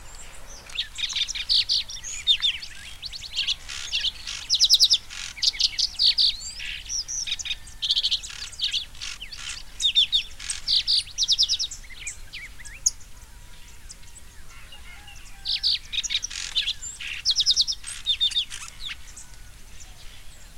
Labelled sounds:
Lark Sparrow (Chondestes grammacus)
- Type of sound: song
- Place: La Noria Road, Sinaloa, Mexico
- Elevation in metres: 0
- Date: 2002-04-05 07:30
- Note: ID certainty 100%. (Archiv. tape 146 side B track 36 seq. A)